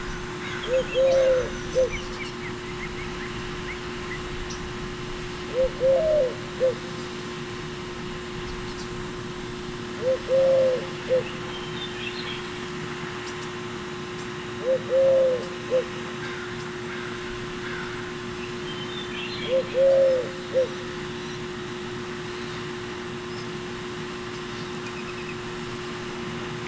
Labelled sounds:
Eurasian Collared Dove (Streptopelia decaocto)
- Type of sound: song
- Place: Creed Road, Solano County, California, United States
- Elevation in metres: 10
- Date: 2017-03-11 12:00